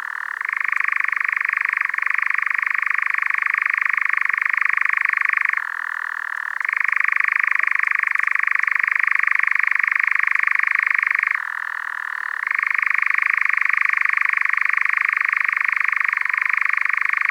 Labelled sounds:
European Nightjar (Caprimulgus europaeus)
- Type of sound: song